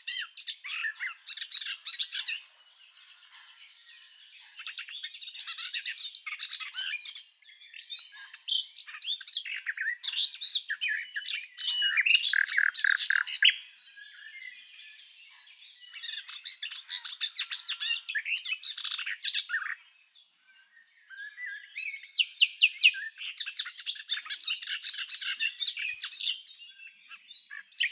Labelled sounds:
Melodious Warbler (Hippolais polyglotta)
- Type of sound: song